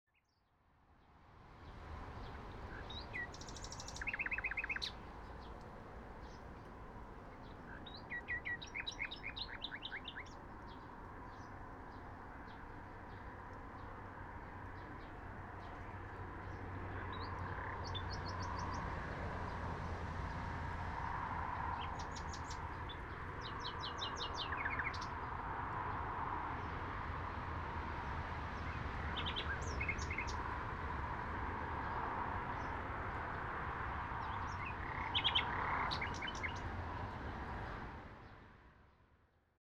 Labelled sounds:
Common Nightingale (Luscinia megarhynchos)
- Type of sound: song
- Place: Uppsala, Uppsala, Uppsala län, Sweden
- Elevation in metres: 30
- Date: 2022-06-01 20:30